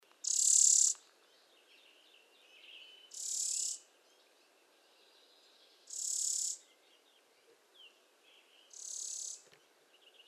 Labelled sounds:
Crescent-chested Warbler (Oreothlypis superciliosa)
- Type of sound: song
- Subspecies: sodalis
- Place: Mesa El Campanero, Yécora, Sonora, Mexico
- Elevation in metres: 2100
- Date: 2018-05-17 05:54
- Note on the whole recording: the third individual recorded so far this morning